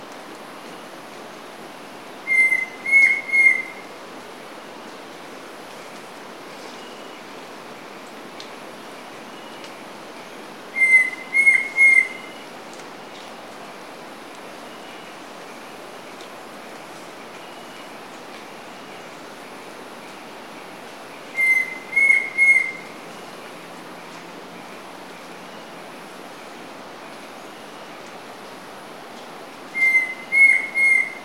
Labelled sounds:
White-bellied Antpitta (Grallaria hypoleuca)
- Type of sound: song
- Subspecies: castanea
- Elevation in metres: 2050
- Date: 2017-11-10 10:30